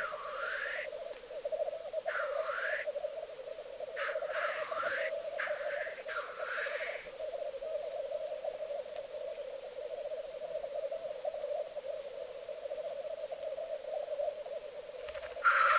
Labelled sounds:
Black Grouse (Lyrurus tetrix)
- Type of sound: lekking